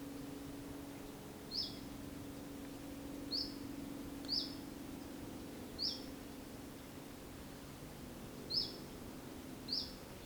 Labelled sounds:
Common Chiffchaff (Phylloscopus collybita)
- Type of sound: call